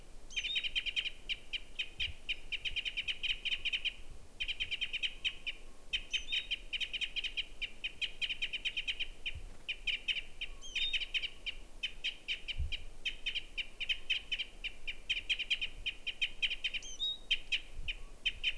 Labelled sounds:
Red Crossbill (Loxia curvirostra)
- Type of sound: alarm call
- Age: adult
- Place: Gmina Płaska (near Mały Borek), Augustów County, Podlaskie Voivodeship, Poland
- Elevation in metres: 130
- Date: 2022-03-13 13:00
- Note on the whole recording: Alarm call for presence Pygmy Owl